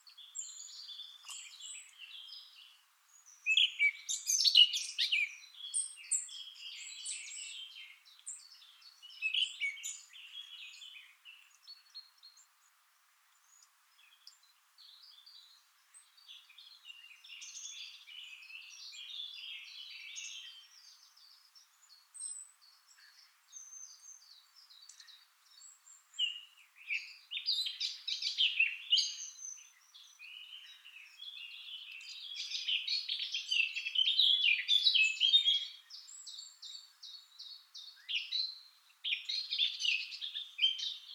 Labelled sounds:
Eurasian Blackcap (Sylvia atricapilla)
- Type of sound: song